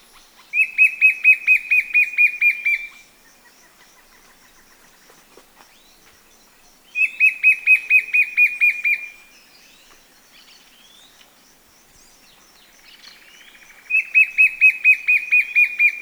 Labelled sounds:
East Amazonian Fire-eye (Pyriglena leuconota)
- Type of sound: canto